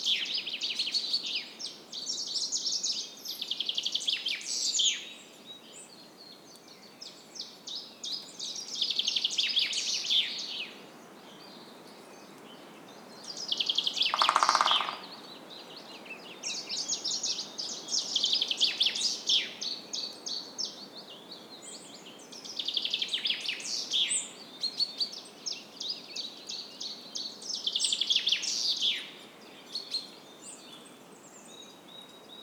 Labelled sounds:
Great Spotted Woodpecker (Dendrocopos major)
- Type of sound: drumming